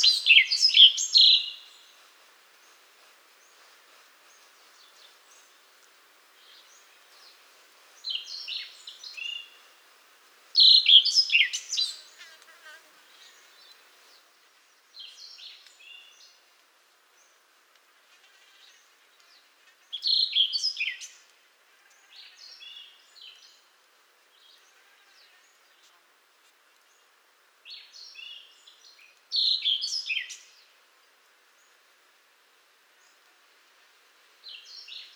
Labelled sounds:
Orange-billed Nightingale-Thrush (Catharus aurantiirostris)
- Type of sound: song